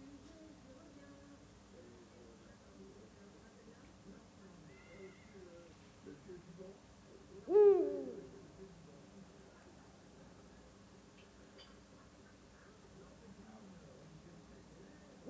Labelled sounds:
Eurasian Eagle-Owl (Bubo bubo)
- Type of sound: song